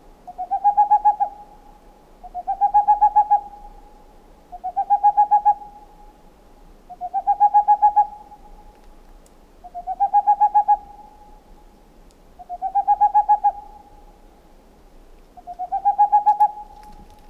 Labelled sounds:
Boreal Owl (Aegolius funereus)
- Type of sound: song